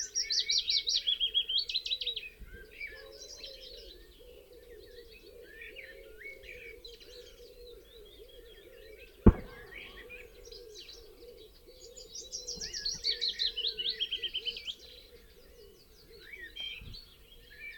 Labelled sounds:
Willow Warbler (Phylloscopus trochilus)
- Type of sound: song